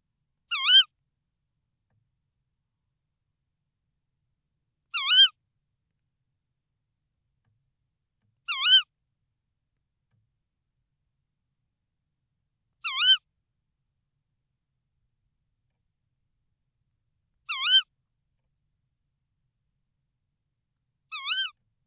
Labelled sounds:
Tawny Owl (Strix aluco)